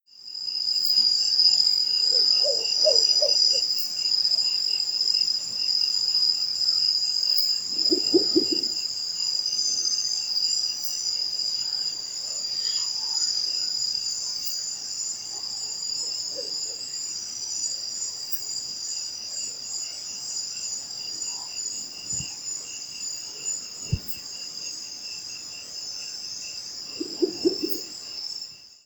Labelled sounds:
Tawny-browed Owl (Pulsatrix koeniswaldiana)
- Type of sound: song
- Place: PP. Teyú Cuaré, Argentina
- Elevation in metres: 220
- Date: 2019-06-17 19:30